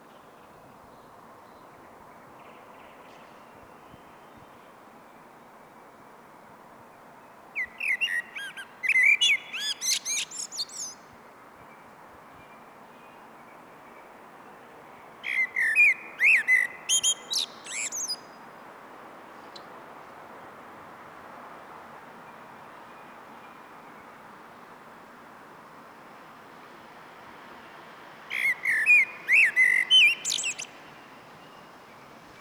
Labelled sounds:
Common Blackbird (Turdus merula)
- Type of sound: song